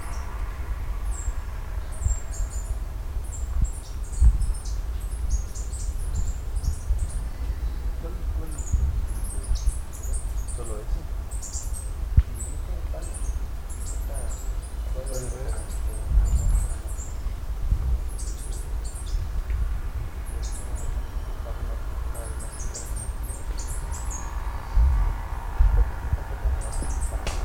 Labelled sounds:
Black-cheeked Warbler (Basileuterus melanogenys)